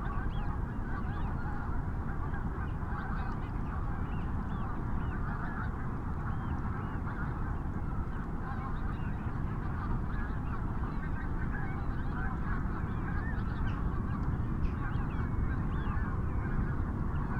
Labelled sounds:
Pink-footed Goose (Anser brachyrhynchus)